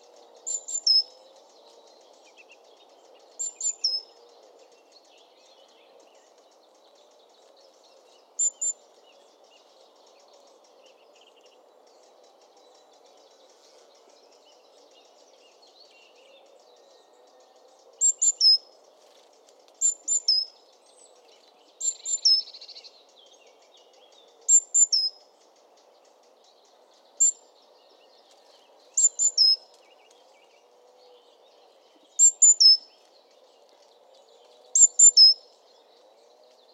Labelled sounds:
Great Tit (Parus major)
- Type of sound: song